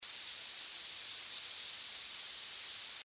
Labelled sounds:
Swallow-winged Puffbird (Chelidoptera tenebrosa)
- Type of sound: flight call
- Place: Caseara, Tocantins, Brazil
- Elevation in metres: 190
- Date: 1999-08-28 9:40
- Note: DCB 267-6